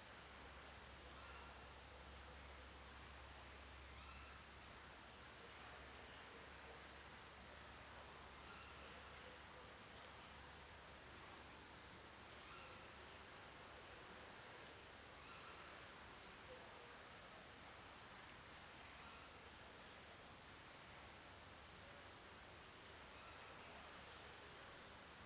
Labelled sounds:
Tawny Owl (Strix aluco)